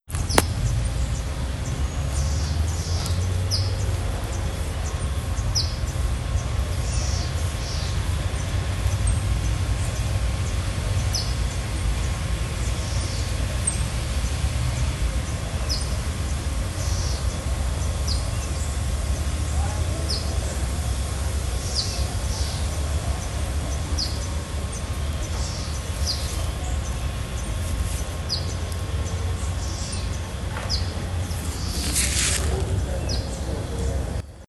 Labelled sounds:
Black Phoebe (Sayornis nigricans)
- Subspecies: nigricans
- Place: Manizales, Manizales, Caldas, Colombia
- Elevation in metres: 2100
- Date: 2023-11-04 10:30